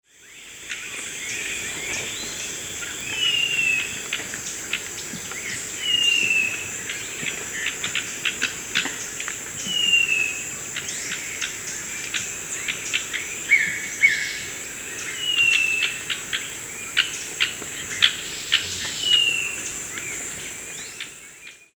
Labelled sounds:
Tawny-crowned Greenlet (Tunchiornis ochraceiceps)
- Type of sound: call
- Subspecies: ferrugineifrons
- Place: Orellana: Laguna Añangu ('Napo Wildlife Center'), s-bank Río Napo, Ecuador
- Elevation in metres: 230
- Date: 1995-07-15 13:00